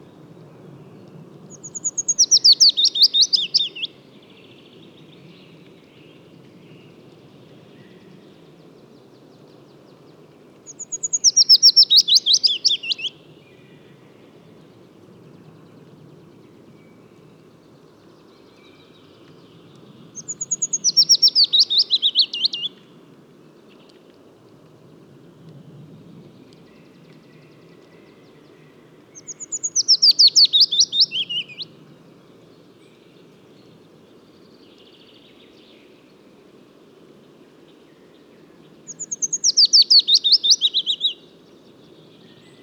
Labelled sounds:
Willow Warbler (Phylloscopus trochilus)
- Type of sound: song
- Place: Kurmenes pagasts, Latvia
- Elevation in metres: 50
- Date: 2006-05-03 09:04